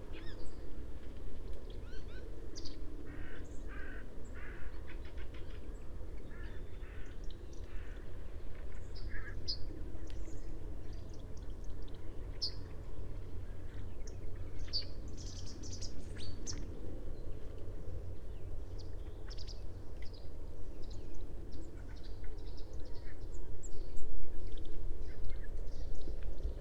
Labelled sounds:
Fieldfare (Turdus pilaris)